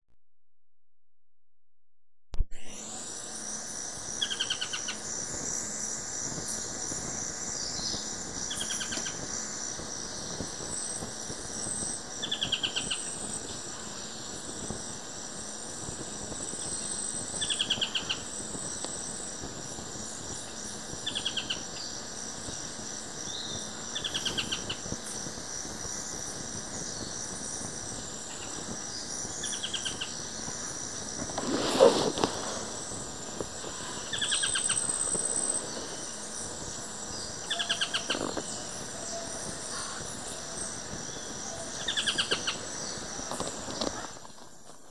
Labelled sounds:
Chiriqui Foliage-gleaner (Automolus exsertus)
- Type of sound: call, song
- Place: Bosque del Rio Tigre Lodge, Osa Peninsula, Costa Rica
- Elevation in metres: 130
- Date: 2011-03-07 16:00
- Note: Natural vocalization, bird seen